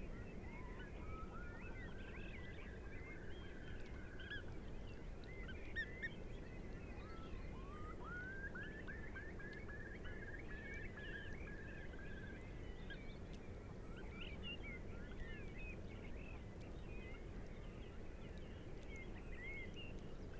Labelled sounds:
Eurasian Curlew (Numenius arquata)